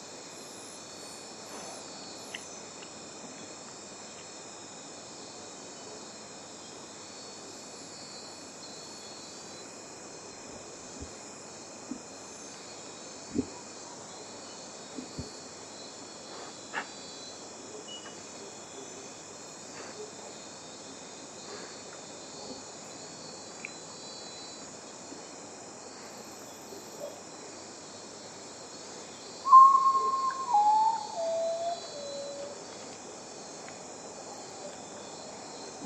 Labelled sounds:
Common Potoo (Nyctibius griseus)
- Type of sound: song